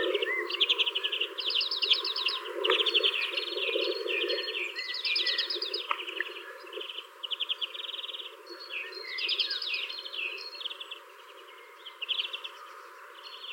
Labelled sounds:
European Greenfinch (Chloris chloris)